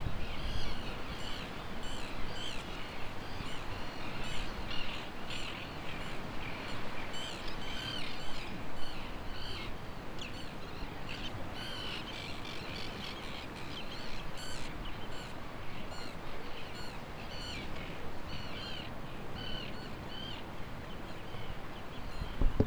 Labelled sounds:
Common Tern (Sterna hirundo)
- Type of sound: alarm call, call, flight call
- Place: Contendas, Angra do Heroísmo, Azores, Portugal
- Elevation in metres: 20
- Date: 2022-05-03 17:44